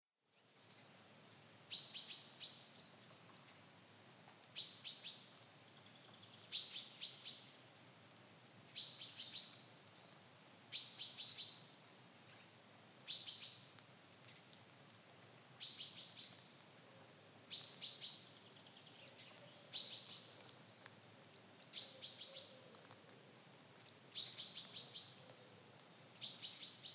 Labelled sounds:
Common Chaffinch (Fringilla coelebs)
- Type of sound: call
- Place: Södra Flänningen, N of Östervåla, Uppland, Sweden
- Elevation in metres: 70
- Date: 2013-04-14 08:10
- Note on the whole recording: 'Pink' call. Probably same bird as on XC130446